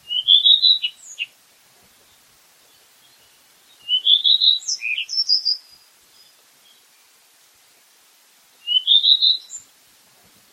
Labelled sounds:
Common Redstart (Phoenicurus phoenicurus)
- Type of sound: song